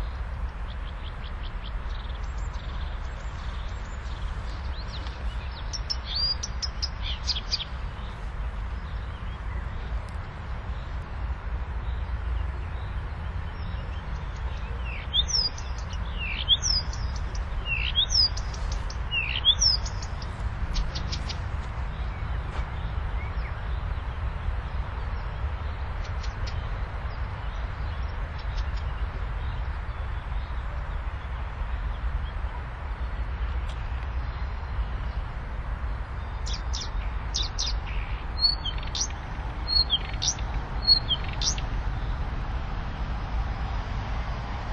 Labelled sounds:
Blyth's Reed Warbler (Acrocephalus dumetorum)
- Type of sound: song